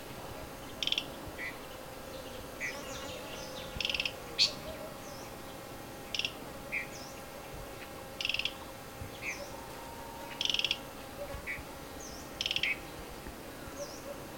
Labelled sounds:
Slaty-backed Flycatcher (Ficedula erithacus)
- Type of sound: call
- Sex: female
- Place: Pagoda Trails, Doi Angkhang, Chiang Mai Province, Thailand
- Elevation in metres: 1700
- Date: 2014-03-02 16:45
- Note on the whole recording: One female in row of pines on open slope at Angkhang Pagoda